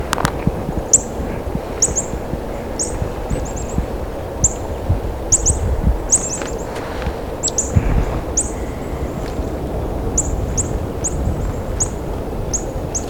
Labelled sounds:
Northern Cardinal (Cardinalis cardinalis)
- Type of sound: call
- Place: Michigan, Kensington Metropark, United States
- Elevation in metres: 300
- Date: 2007-02-23